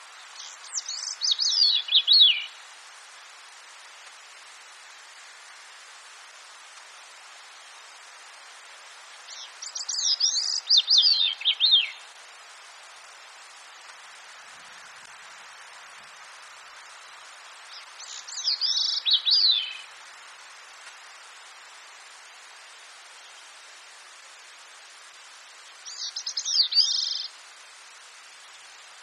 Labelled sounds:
Grey-cheeked Thrush (Catharus minimus)
- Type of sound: song